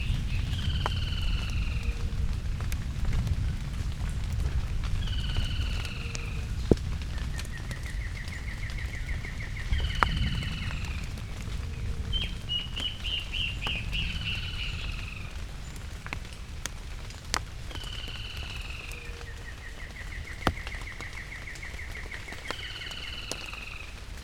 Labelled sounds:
Chestnut-crowned Foliage-gleaner (Automolus rufipileatus)
- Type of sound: song
- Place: Bolivia Sajta, Cochabamba, Bolivia
- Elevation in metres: 250
- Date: 2006-07-29 06:50